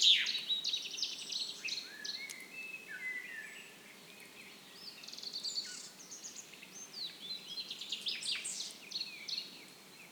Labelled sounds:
Common Chaffinch (Fringilla coelebs)
- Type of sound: song